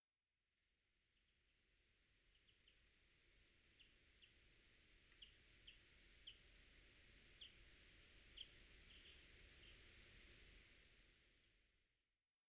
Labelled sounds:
European Greenfinch (Chloris chloris)
- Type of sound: nocturnal flight call
- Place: Sevenum, Horst aan de Maas, Limburg, Netherlands
- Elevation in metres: 30
- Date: 2020-03-25 01:50